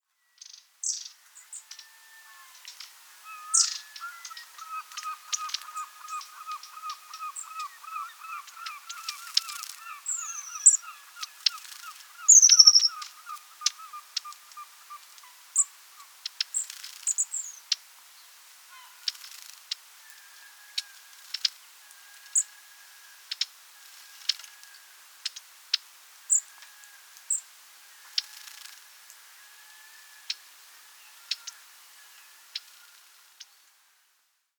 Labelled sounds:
Long-tailed Tit (Aegithalos caudatus)
- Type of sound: call
- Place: Træna, Nordland, Norway
- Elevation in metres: 0
- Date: 2016-10-17 11:00